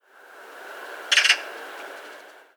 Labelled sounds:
Eurasian Magpie (Pica pica)
- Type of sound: call
- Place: Tychy Hetmańska (near Tychy), Tychy, śląskie, Poland
- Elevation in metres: 260
- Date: 2019-11-30 07:24